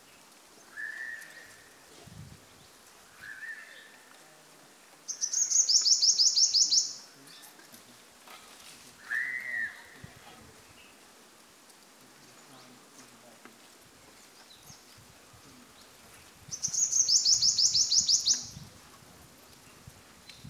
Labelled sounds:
Purple Sunbird (Cinnyris asiaticus)
- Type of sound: song